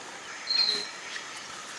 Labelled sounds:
Rufous Casiornis (Casiornis rufus)
- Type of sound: call
- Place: Monte Alegre Rio Paranã-Comunidade Sucuri-Bocão, Brazil
- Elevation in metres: 340
- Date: 2023-03-24 8:44